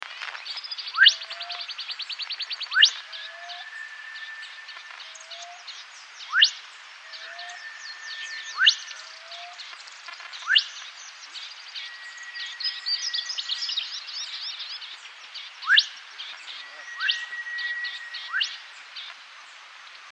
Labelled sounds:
Lafresnaye's Vanga (Xenopirostris xenopirostris)
- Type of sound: call
- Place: Ifaty (Mossa park), ca 26 km N of Toliara, Toliara Prov., Madagascar
- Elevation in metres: 20
- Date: 2011-11-06 6:55